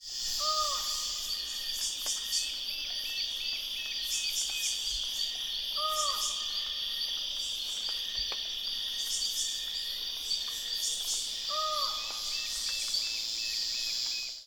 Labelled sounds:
Collared Forest Falcon (Micrastur semitorquatus)
- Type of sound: call
- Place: ARIE Pedra Branca, Tremembé, São Paulo, Brazil
- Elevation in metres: 650
- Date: 2014-12-13 06:00